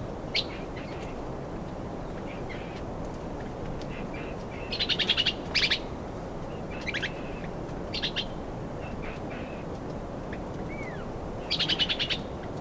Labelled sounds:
Western Fire-eye (Pyriglena maura)